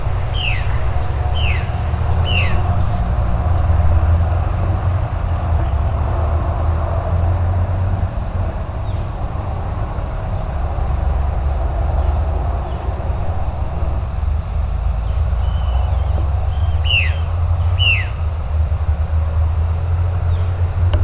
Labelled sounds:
Violaceous Jay (Cyanocorax violaceus)
- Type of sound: song